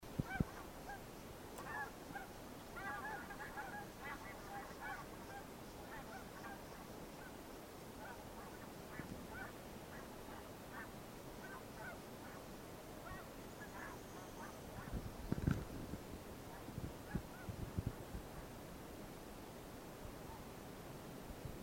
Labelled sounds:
Snow Goose (Anser caerulescens)
- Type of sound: flight call
- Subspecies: atlanticus
- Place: Bombay Hook NWR, Kent, Delaware, United States
- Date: 2012-12-28 16:00
- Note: Flyover of 25 to 30 birds